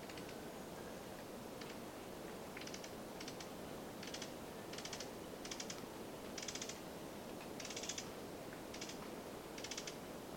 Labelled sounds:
Grey-breasted Wood Wren (Henicorhina leucophrys)
- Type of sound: call